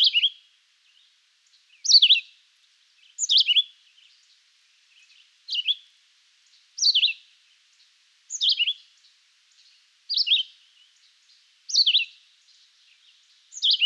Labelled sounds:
Philadelphia Vireo (Vireo philadelphicus)
- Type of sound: song